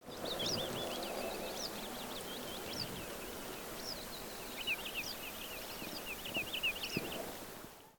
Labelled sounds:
Western Yellow Wagtail (Motacilla flava)
- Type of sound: call
- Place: Salekhard, Priuralsky District, Yamalo-Nenetskiy, Russian Federation
- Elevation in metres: 10
- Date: 2018-06-08 16:00